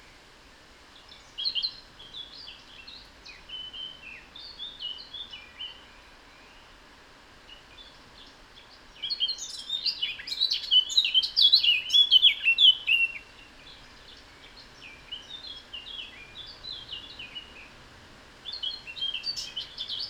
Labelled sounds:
Eurasian Blackcap (Sylvia atricapilla)